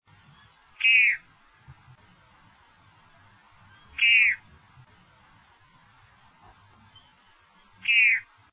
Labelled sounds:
Suiriri Flycatcher (Suiriri suiriri)
- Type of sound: call
- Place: Reserva El Cachapé, Chaco -26.54, -59.00, Argentina
- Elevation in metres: 50
- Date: 2000-10-15 16:00
- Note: Bid of unknown sex perched in treetop